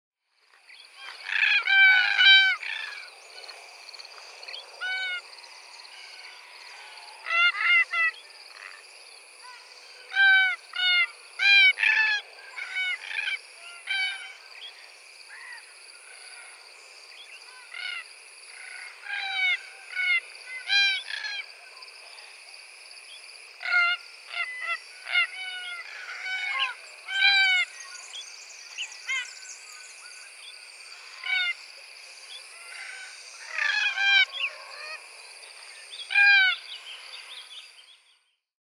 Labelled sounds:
Red-tailed Black Cockatoo (Calyptorhynchus banksii)
- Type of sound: call
- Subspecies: banksii
- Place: Julatten, Mareeba Shire, Queensland, Australia
- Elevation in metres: 460
- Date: 2020-01-15 17:30